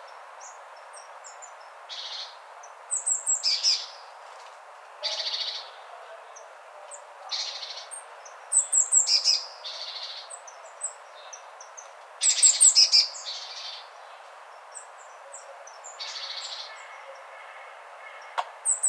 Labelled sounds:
Eurasian Blue Tit (Cyanistes caeruleus)
- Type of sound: call